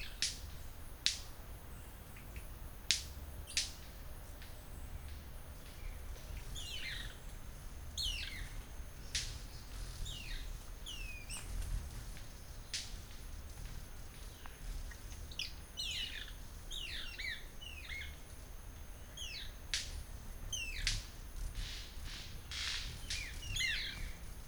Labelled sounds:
Golden-collared Manakin (Manacus vitellinus)